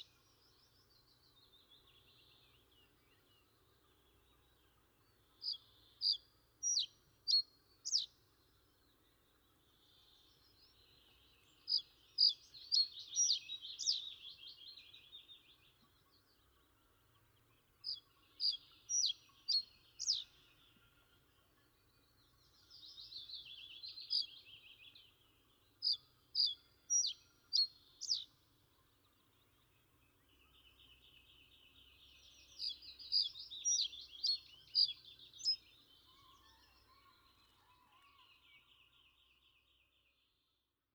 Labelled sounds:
Common Reed Bunting (Emberiza schoeniclus)
- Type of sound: song